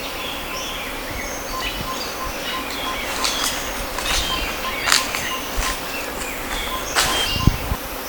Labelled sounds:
Yellow-rumped Tinkerbird (Pogoniulus bilineatus)
- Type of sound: call
- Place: Vikongwa camp and general area, Ndundulu, Udzungwa Mts, Tanzania
- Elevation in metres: 1510
- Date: 2018-11-04 15:19